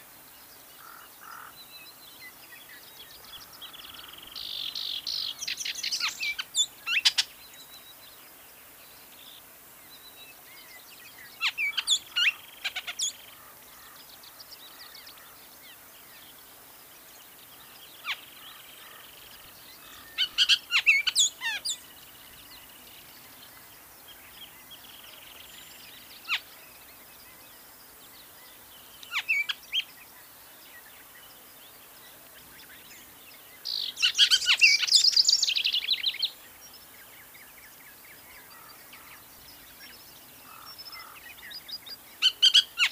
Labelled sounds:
Bullock's Oriole (Icterus bullockii)